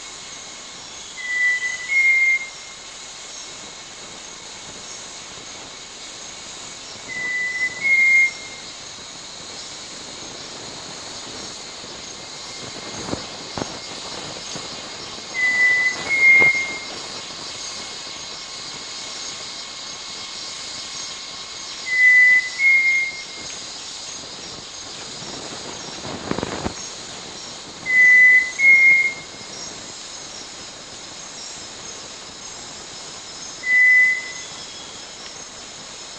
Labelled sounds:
Bornean Wren-Babbler (Ptilocichla leucogrammica)
- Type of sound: song